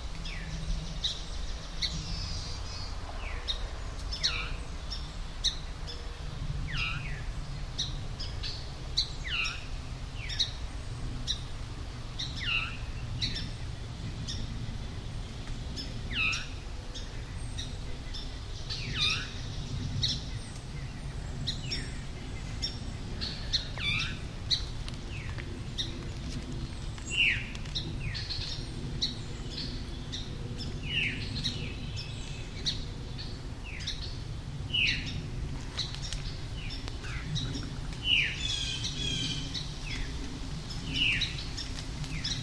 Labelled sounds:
Song Sparrow (Melospiza melodia)